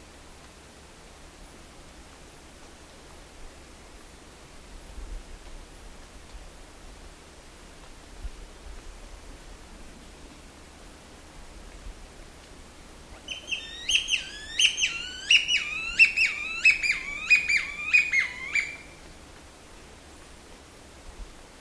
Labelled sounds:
Strong-billed Woodcreeper (Xiphocolaptes promeropirhynchus)
- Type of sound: song